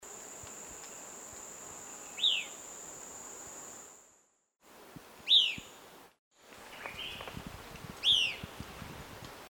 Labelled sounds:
Sierran Elaenia (Elaenia pallatangae)
- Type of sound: call
- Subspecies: pallatangae
- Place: Tandayapa Valley, Pichincha, Ecuador
- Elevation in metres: 2300
- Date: 2008-07-01 09:00
- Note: Three examples of a burry call. Long intervals between calls shortened. The bird seemed to be responding to playback of the song